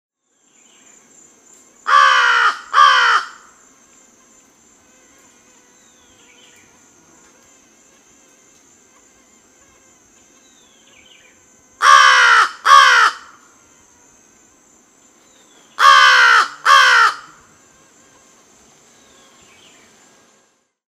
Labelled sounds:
American Crow (Corvus brachyrhynchos)
- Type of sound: call
- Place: Bear Lake trail, Everglades National Park, Florida, United States
- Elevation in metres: 0
- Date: 2014-05-22 07:20